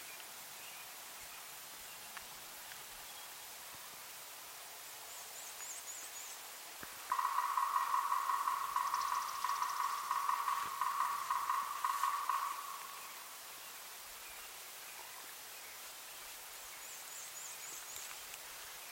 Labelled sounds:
Yellow-bellied Sapsucker (Sphyrapicus varius)
- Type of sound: drumming